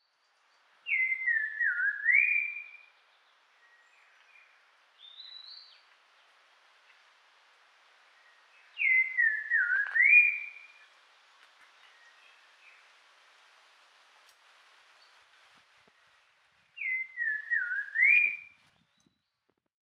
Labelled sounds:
Scarlet-faced Liocichla (Liocichla ripponi)
- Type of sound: song
- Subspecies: wellsi
- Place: Phou Sam Soum, Xiangkhouang, Laos
- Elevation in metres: 2200
- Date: 2023-04-22 12:30